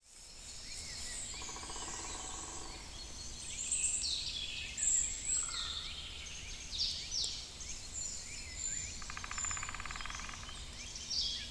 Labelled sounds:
White-backed Woodpecker (Dendrocopos leucotos)
- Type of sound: drumming
- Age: adult
- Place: Gmina Białowieża (near Białowieża), Hajnówka County, Podlaskie Voivodeship, Poland
- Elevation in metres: 180
- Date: 2023-04-10 05:24
- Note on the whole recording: Oak-Linden-Hornbeam forest, sounds like two individuals on different trees